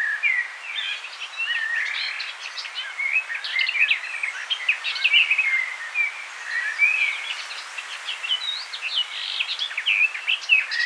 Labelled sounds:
Garden Warbler (Sylvia borin)
- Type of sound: song